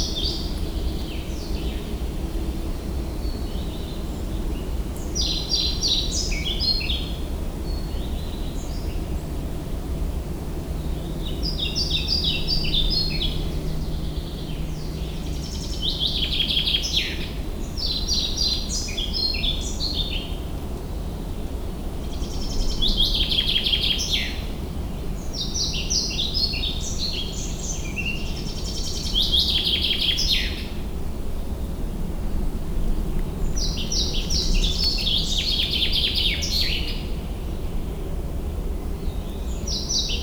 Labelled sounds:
European Pied Flycatcher (Ficedula hypoleuca)
- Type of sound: song